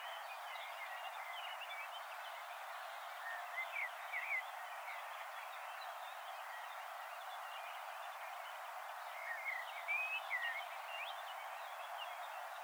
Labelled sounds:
Common Blackbird (Turdus merula)
- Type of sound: song